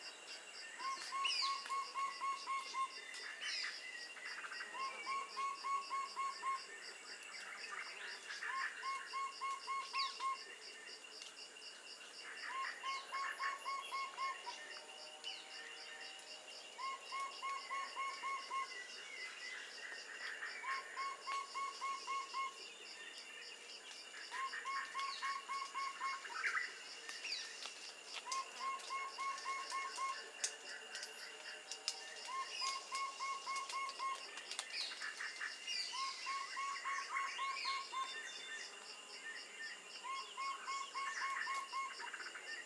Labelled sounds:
White-spotted Flufftail (Sarothrura pulchra)
- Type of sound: song
- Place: Abrafo Forest, Ghana
- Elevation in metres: 170
- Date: 2023-01-01 07:00